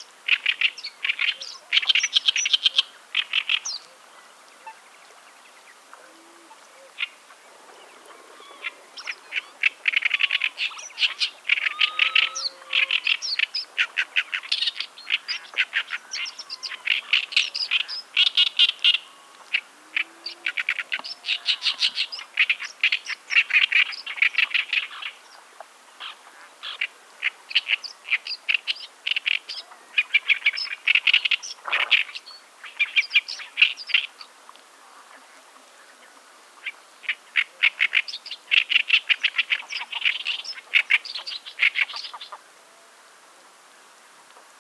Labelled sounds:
Oriental Reed Warbler (Acrocephalus orientalis)
- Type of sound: song